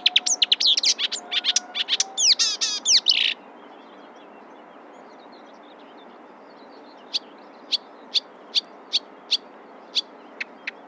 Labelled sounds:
Marsh Warbler (Acrocephalus palustris)
- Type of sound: song